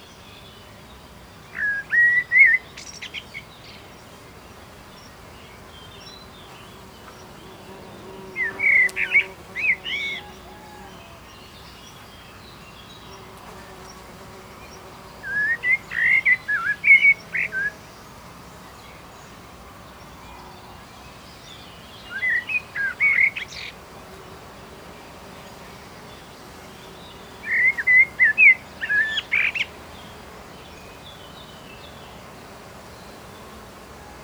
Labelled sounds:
Common Blackbird (Turdus merula)
- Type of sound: song